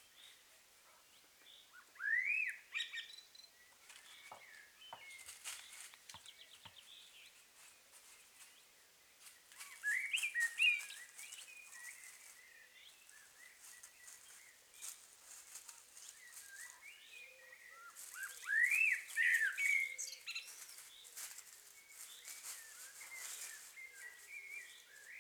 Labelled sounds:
Common Blackbird (Turdus merula)
- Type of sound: song